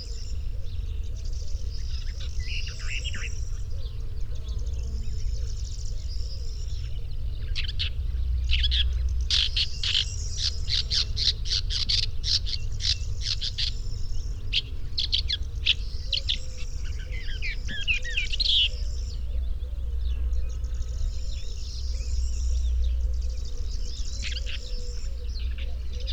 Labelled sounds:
Woodchat Shrike (Lanius senator)
- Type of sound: song